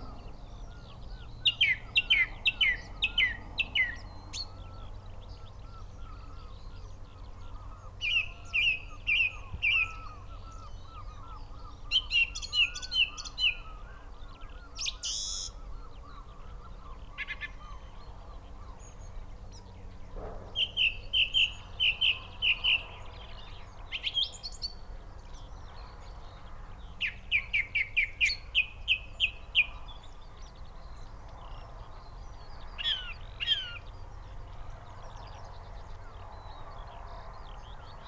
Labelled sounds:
Song Thrush (Turdus philomelos)
- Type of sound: song